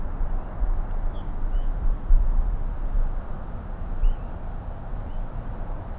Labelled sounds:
Swainson's Thrush (Catharus ustulatus)
- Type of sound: nocturnal flight call
- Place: Elkins Park, PA, United States
- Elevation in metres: 60
- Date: 2010-10-02 06:09